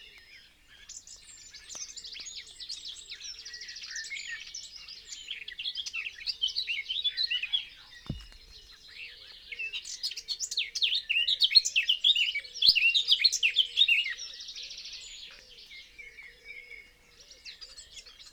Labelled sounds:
Eurasian Blackcap (Sylvia atricapilla)
- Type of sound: song